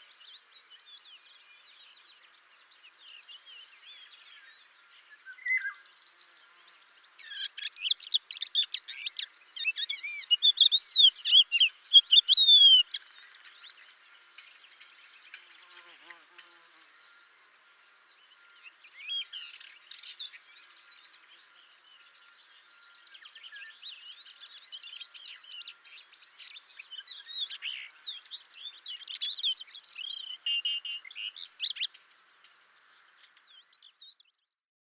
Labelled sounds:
Thekla's Lark (Galerida theklae)
- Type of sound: song